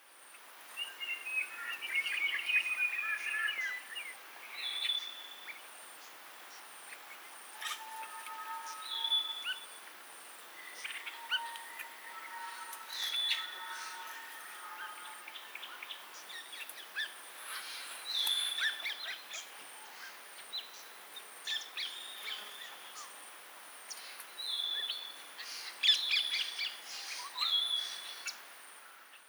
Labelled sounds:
White-crowned Robin-Chat (Cossypha albicapillus)
- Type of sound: call, song
- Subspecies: albicapillus
- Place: Le Firdou, Kolda, Casamance, Senegal
- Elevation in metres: 10
- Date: 2019-05-16 07:30